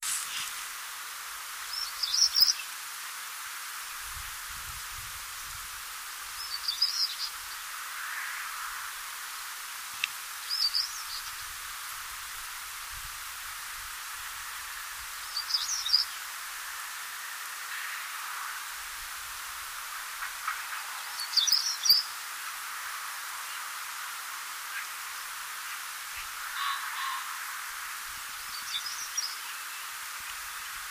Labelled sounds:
European Stonechat (Saxicola rubicola)
- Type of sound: song
- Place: Lublin, Lublin County, Lublin Voivodeship, Poland
- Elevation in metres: 200
- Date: 2014-03-29 08:00